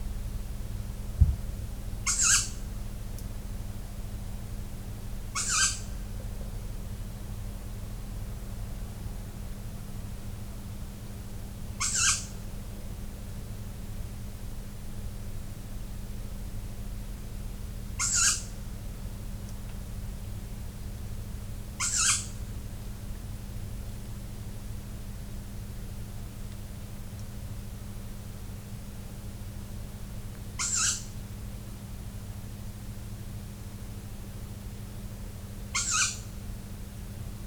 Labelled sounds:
Tawny Owl (Strix aluco)
- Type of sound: begging call
- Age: juvenile
- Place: Helperthorpe, United Kingdom
- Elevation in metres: 80
- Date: 2012-07-20 23:00
- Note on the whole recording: Tawny owl soundscape ... two fledglings calling ... not filtered ... parabolic reflector